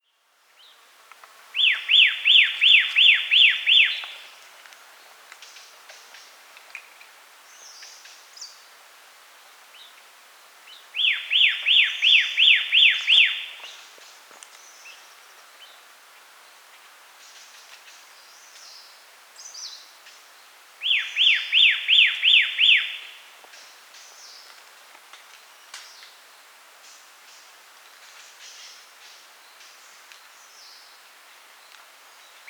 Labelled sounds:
Himalayan Cutia (Cutia nipalensis)
- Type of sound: song
- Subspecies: melanchima
- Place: Doi Lang West Slope, Doi Pha Hom Pok National Park, Fang, Chiang Mai, Thailand
- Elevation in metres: 1700
- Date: 2020-12-18 16:27